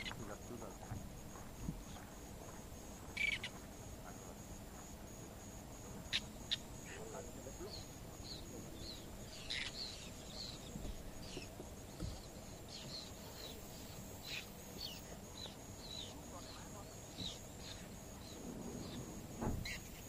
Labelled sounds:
Whiskered Tern (Chlidonias hybrida)